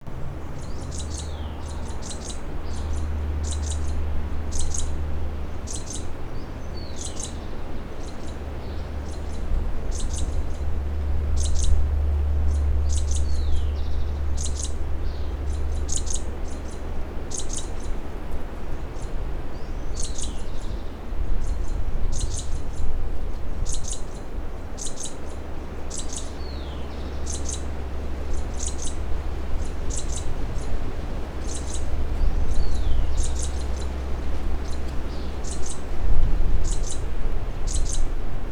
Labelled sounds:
Lesser Violetear (Colibri cyanotus)
- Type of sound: song
- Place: Vereda Monte y Pinal, Pauna, Boyacá, Colombia
- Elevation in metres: 2900
- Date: 2019-06-22 07:15